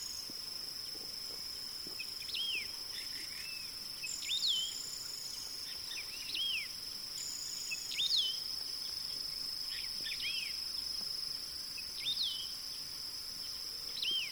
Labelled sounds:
Wedge-tailed Grass Finch (Emberizoides herbicola)